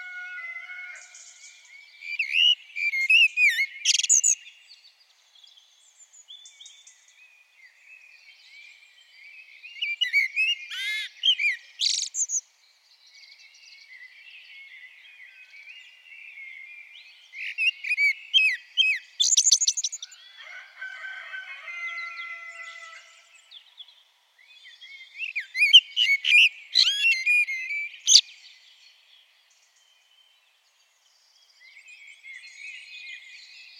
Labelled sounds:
Common Blackbird (Turdus merula)
- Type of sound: song